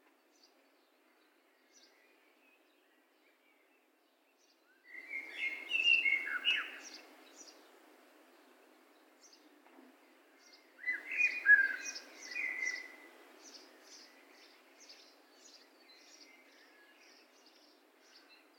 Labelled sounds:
House Sparrow (Passer domesticus)